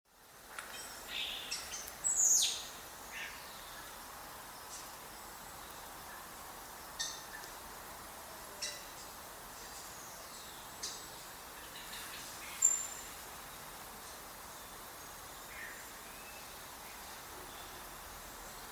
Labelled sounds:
Spotless Starling (Sturnus unicolor)
- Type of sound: call
- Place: Colina do Sagrado Coração de Jesus, São Vicente, Braga, Portugal
- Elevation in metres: 240
- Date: 2022-10-11 10:29